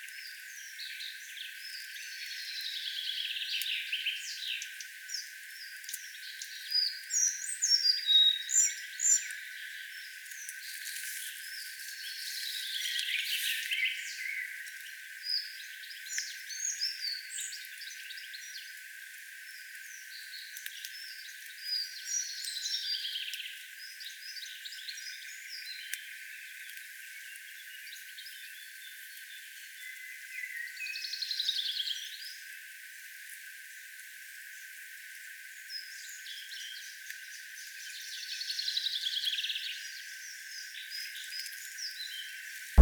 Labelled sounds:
Collared Flycatcher (Ficedula albicollis)
- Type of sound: song